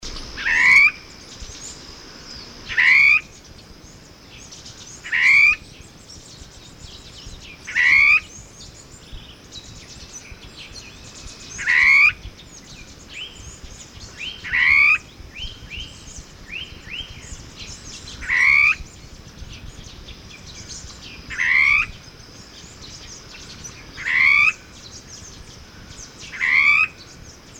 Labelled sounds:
Ruddy Foliage-gleaner (Clibanornis rubiginosus)
- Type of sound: song
- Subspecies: nigricauda
- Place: Esmeraldas: 7 km WNW Lita, Ecuador
- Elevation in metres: 900
- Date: 1991-11-25 06:25